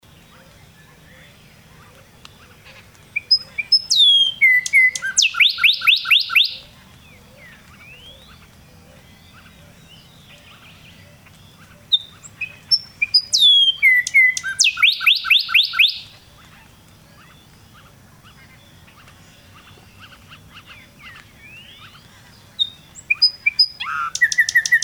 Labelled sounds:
Banded Wren (Thryophilus pleurostictus)
- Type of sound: song
- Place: La Paz Department, Honduras
- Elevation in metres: 600
- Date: 2020-08-04 07:30